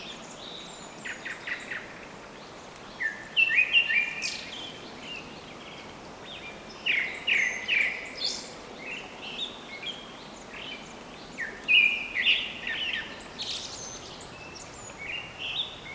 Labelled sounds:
Grey-backed Thrush (Turdus hortulorum)